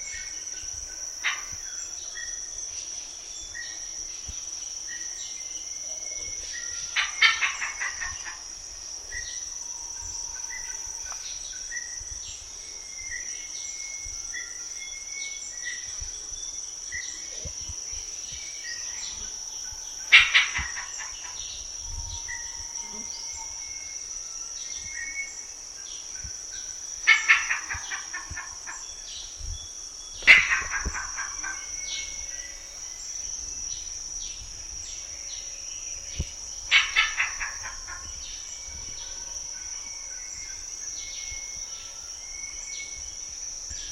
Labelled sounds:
Malayan Peacock-Pheasant (Polyplectron malacense)
- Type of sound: song